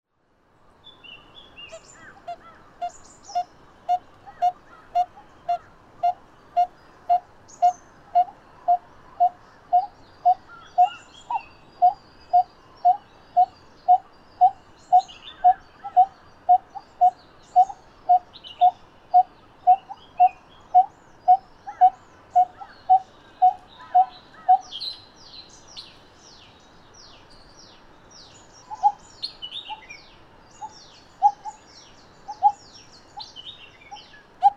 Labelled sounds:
Coppersmith Barbet (Psilopogon haemacephalus)
- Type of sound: song
- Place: Indian Institute of Science (IISc) Campus, Karnataka, India
- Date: 2019-04-04 6:24